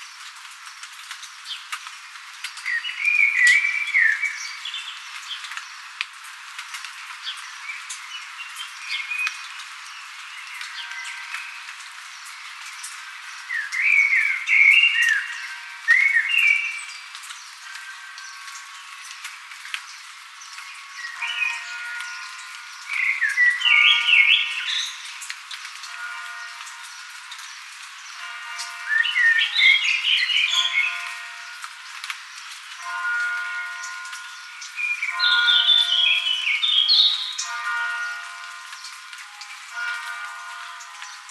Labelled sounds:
Common Blackbird (Turdus merula)
- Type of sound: song